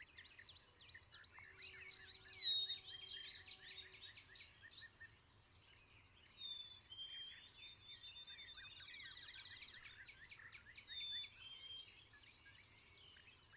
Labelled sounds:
Blackpoll Warbler (Setophaga striata)